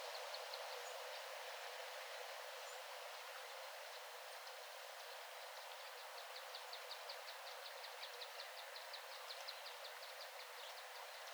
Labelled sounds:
Mouse-colored Tapaculo (Scytalopus speluncae)
- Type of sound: song